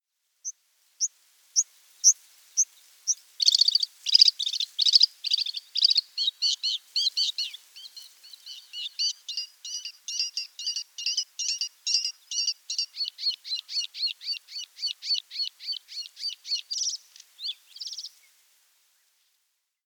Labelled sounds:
Bluethroat (Luscinia svecica)
- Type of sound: flight call, song
- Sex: male
- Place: Træna, Nordland, Norway
- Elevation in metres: 0
- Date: 2015-05-25 07:30
- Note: flight display